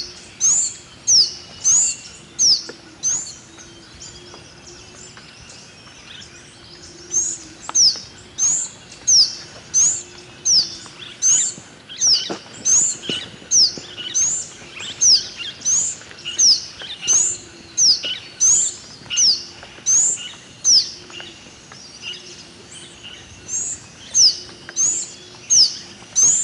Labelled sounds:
Black-capped Hemispingus (Kleinothraupis atropileus)
- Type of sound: dawn song